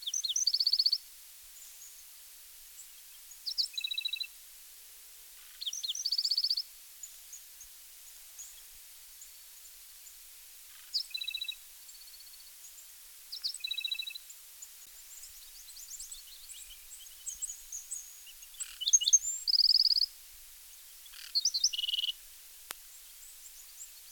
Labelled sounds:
Black-throated Sparrow (Amphispiza bilineata)
- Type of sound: song